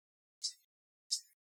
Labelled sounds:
Cetti's Warbler (Cettia cetti)
- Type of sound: call
- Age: adult
- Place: Elmdon Park, (near Solihull), West Midlands, England, United Kingdom
- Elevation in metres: 100
- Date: 2019-11-04 09:30
- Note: Background noise filtered. Bird in reeds at small pool. Constantly calling but no song - thus perhaps female